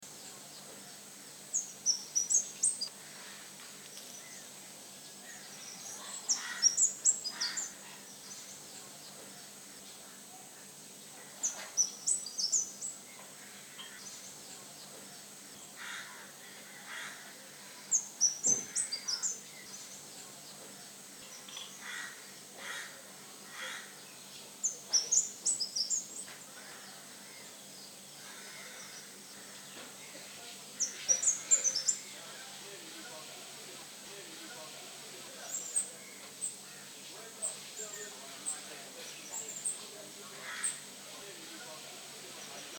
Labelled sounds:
Pemba Sunbird (Cinnyris pembae)
- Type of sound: song
- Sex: male
- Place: Wete, North Pemba Region, Tanzania
- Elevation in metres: 10
- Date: 2017-10-21 18:30